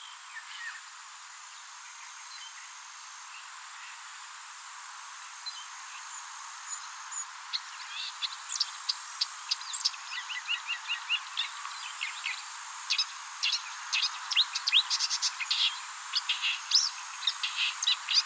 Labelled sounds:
Marsh Warbler (Acrocephalus palustris)
- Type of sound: song